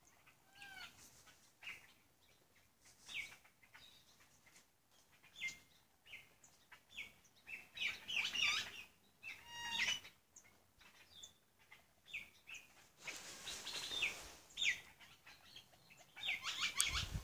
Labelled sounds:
Great-tailed Grackle (Quiscalus mexicanus)
- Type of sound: alarm call, call, flight call
- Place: Patagonia State Park, Santa Cruz County, Arizona, United States
- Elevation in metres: 1200
- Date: 2015-12-23 07:30
- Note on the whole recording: Soundscape from deep inside a reed bed in southern AZ. Interaction calls. Birds unseen